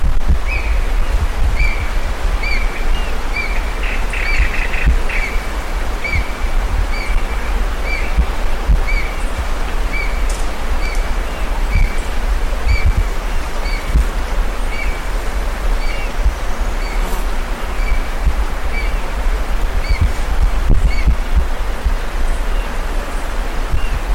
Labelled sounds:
Black-and-white Hawk-Eagle (Spizaetus melanoleucus)
- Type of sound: call
- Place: Trilha dos Tropeiros, Siderópolis, Santa Catarina, Brazil
- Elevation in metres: 550
- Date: 2015-08-30 14:00
- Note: Calling from montane forest